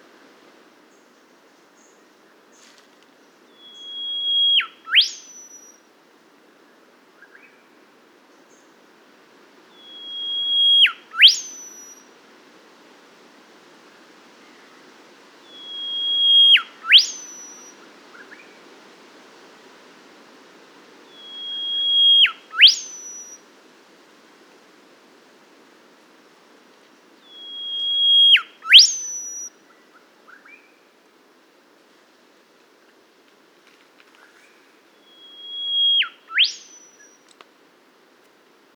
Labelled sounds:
Olive Whistler (Pachycephala olivacea)
- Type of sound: song